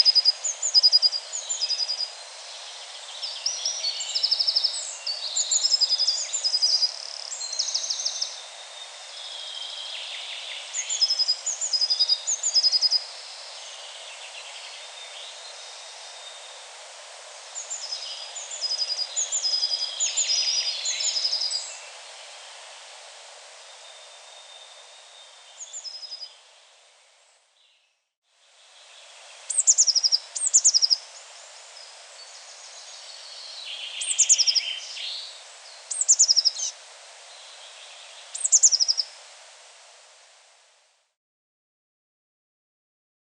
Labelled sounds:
Eurasian Blue Tit (Cyanistes caeruleus)
- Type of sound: song